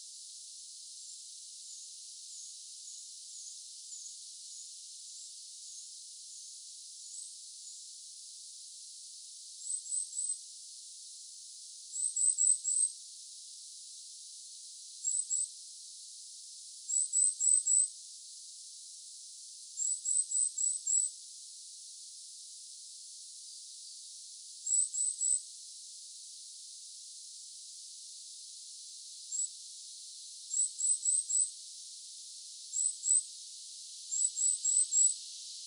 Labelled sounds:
Goldcrest (Regulus regulus)
- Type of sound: call